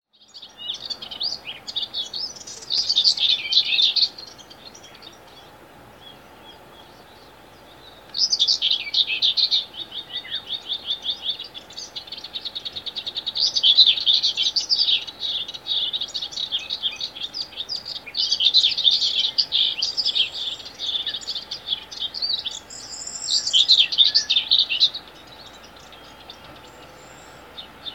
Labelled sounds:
Common Whitethroat (Curruca communis)
- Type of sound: song
- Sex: male
- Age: adult
- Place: San Marco dei Cavoti, Province of Benevento, Campania, Italy
- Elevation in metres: 700
- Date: 2022-06-05 08:30
- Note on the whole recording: Singing along with a melodious warbler